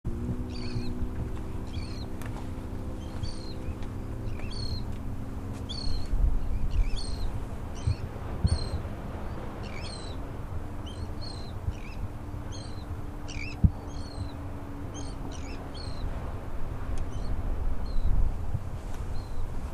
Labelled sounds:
Sandwich Tern (Thalasseus sandvicensis)
- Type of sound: flight call
- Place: marismas del odiel, huelva, andalucía, Spain
- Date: 2014-08-20